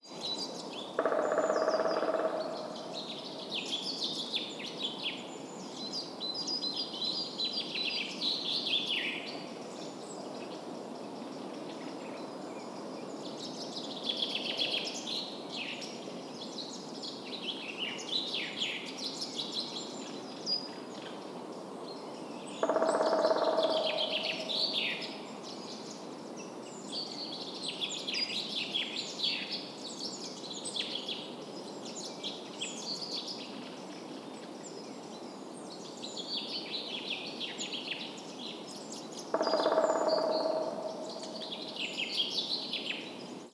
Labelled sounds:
Black Woodpecker (Dryocopus martius)
- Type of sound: drumming
- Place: Groß-Gerau (near Mörfelden-Walldorf), Darmstadt, Hessen, Germany
- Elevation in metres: 110
- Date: 2022-02-13 08:00